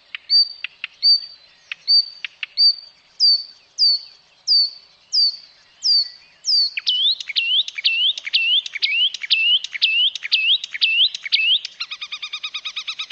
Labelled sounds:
Marsh Warbler (Acrocephalus palustris)
- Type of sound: song